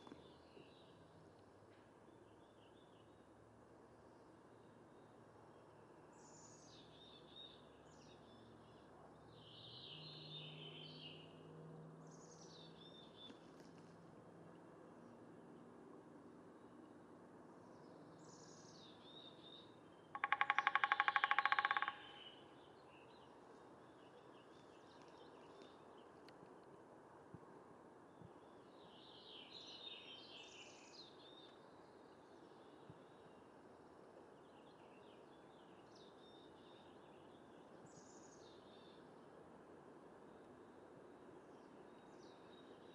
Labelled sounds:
American Three-toed Woodpecker (Picoides dorsalis)
- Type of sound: drumming